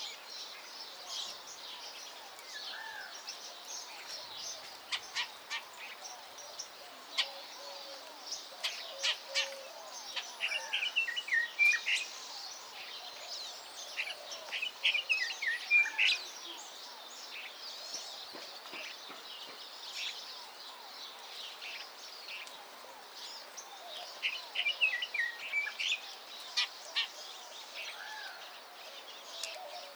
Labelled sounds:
Scott's Oriole (Icterus parisorum)
- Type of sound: song